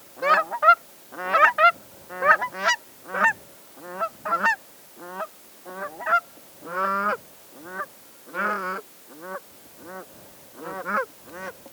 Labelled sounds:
Cackling Goose (Branta hutchinsii)
- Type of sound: call
- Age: adult
- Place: Ice Cut, North Slope, Alaska, United States
- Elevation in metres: 340
- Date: 2022-05-07 09:30